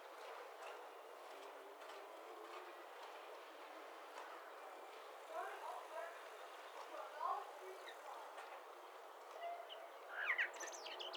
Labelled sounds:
Common Blackbird (Turdus merula)
- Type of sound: song